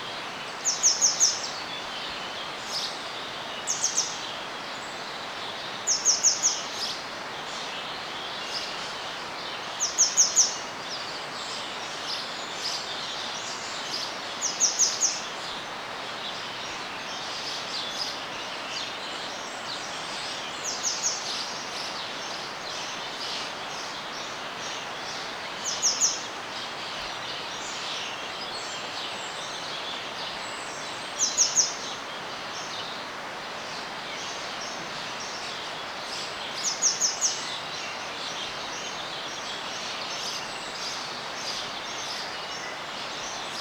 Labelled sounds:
Grey Wagtail (Motacilla cinerea)
- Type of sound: song